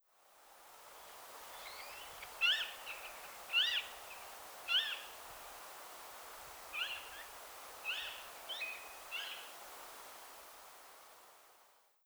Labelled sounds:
Western Marsh Harrier (Circus aeruginosus)
- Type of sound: call
- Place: Astorga (near Villadangos del Páramo), León, Castile and León, Spain
- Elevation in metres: 900
- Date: 2023-02-17 12:00